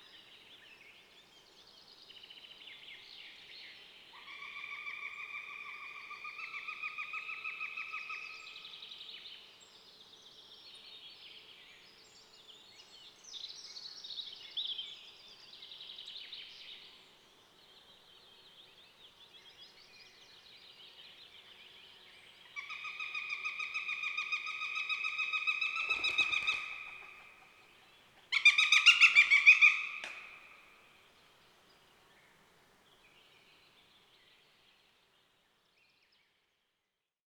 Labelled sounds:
Northern Goshawk (Accipiter gentilis)
- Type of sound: call